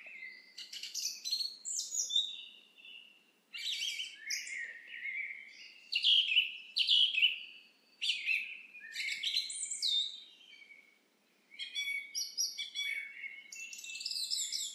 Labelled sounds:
Song Thrush (Turdus philomelos)
- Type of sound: song